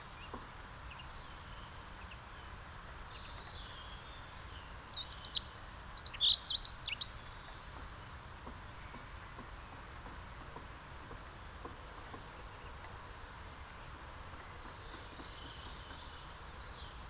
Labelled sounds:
Dunnock (Prunella modularis)
- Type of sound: song